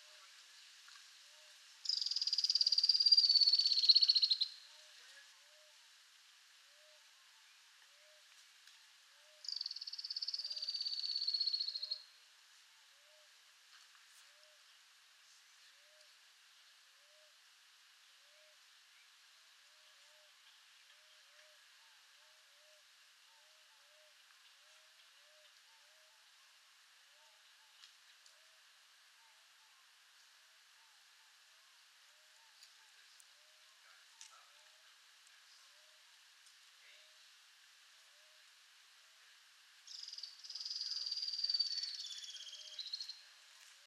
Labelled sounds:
White-striped Woodcreeper (Lepidocolaptes leucogaster)
- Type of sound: song